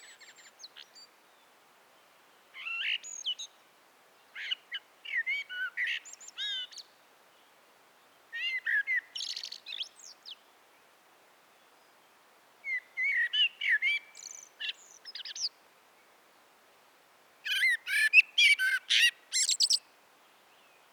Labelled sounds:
Common Blackbird (Turdus merula)
- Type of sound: song